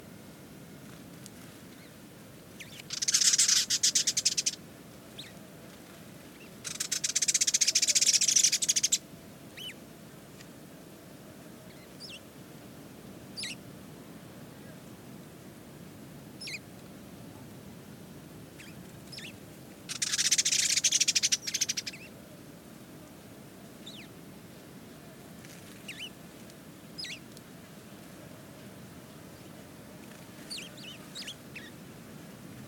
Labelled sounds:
Iago Sparrow (Passer iagoensis)
- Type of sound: call, flight call
- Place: Tarrafal de São Nicolau, Tarrafal de Sao Nicolau, Cape Verde
- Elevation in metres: 20
- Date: 2022-04-21 07:00